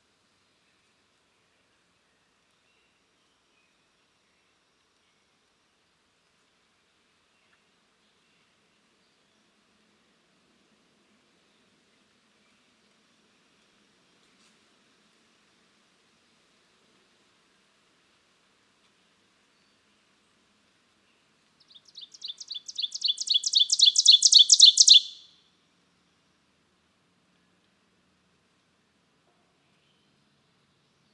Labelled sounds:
Ovenbird (Seiurus aurocapilla)
- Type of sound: song